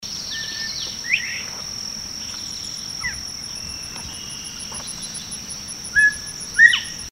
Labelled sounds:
Northern Bobwhite (Colinus virginianus)
- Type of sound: call, song
- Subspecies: virginianus
- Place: Sapp Rd. Greene County, Tennessee, United States
- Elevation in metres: 300
- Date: 2012-06-17
- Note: Several birds here along the road